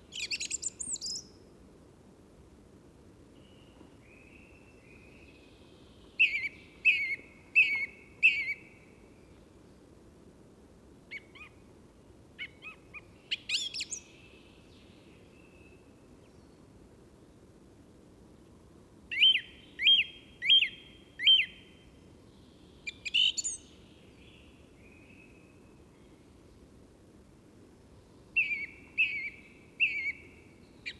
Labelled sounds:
Song Thrush (Turdus philomelos)
- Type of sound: song